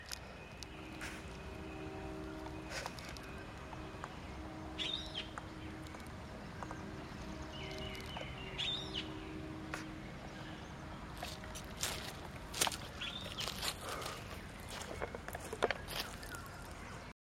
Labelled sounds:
Large Cuckooshrike (Coracina macei)
- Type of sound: call, song
- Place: MAMC, Durgapur, Bardhaman, West Bengal, India
- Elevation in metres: 110
- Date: 2014-06-17 9:34